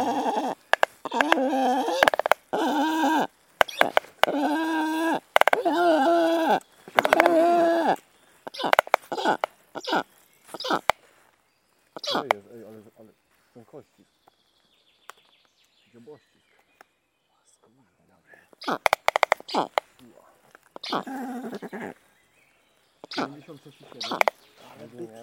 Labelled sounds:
Black Stork (Ciconia nigra)
- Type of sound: alarm call